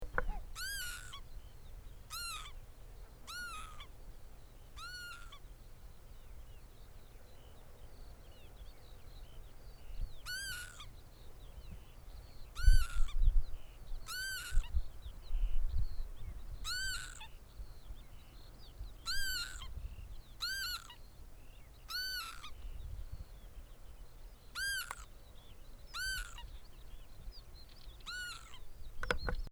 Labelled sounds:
Northern Lapwing (Vanellus vanellus)
- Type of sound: flight call
- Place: Shetland Islands, Scotland, United Kingdom
- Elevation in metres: 30
- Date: 2019-05-08 06:00
- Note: Flight calls from birds on territory